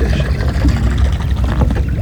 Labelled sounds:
Sooty Shearwater (Ardenna grisea)
- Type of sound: takeoff
- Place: Stellwagen Bank Marine Sanctuary (off Massachusetts), United States
- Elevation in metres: 0
- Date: 2023-07-12 14:21
- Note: Recorded from a small chartered boat during a whale watch. This is the sound of a shearwater running on the water as it takes flight. They were otherwise silent on this trip